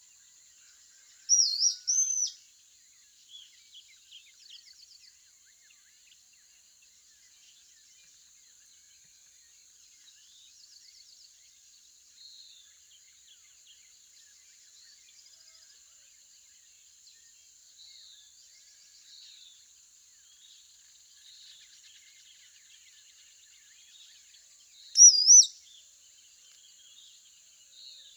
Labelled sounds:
Greenish Elaenia (Myiopagis viridicata)
- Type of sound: song
- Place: San Pablo Etla, San Pablo Etla, Oaxaca, Mexico
- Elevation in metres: 1700
- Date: 2021-05-11 08:00